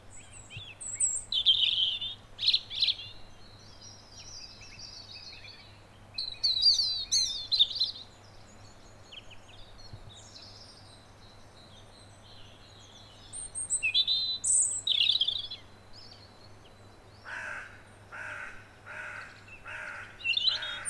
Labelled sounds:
European Robin (Erithacus rubecula)
- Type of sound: song
- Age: adult
- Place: Kinloch, Isle of Rum, Scotland, United Kingdom
- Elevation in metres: 10
- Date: 2021-03-18 09:15